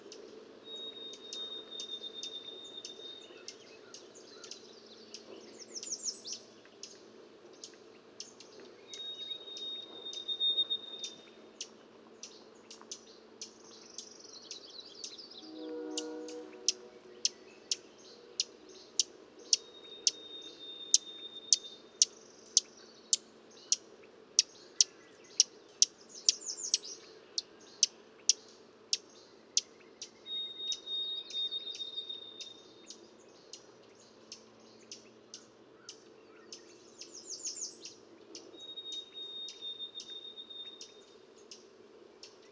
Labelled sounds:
White-throated Sparrow (Zonotrichia albicollis)
- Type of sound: song
- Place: Domano Park, Canada
- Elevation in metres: 600
- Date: 2022-07-07 07:30